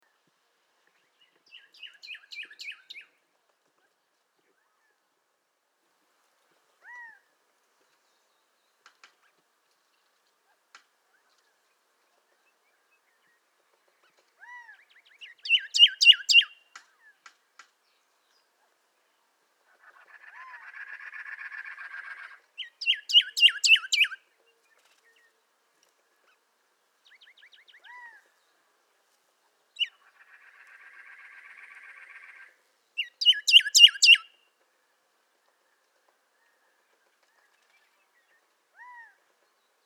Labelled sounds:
Pyrrhuloxia (Cardinalis sinuatus)
- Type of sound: song
- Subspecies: sinuatus
- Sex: male
- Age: adult
- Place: Portal, Arizona, United States
- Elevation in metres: 1400
- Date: 2022-04-25 16:50
- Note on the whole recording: male singing while hopping through mesquites 1-3 m up on semi-exposed perches; a song type with which I am not very familiar, but have been hearing recently, to me somewhat Cardinal like; interval shortened at 2:25, when it started a different song type, but sang only one song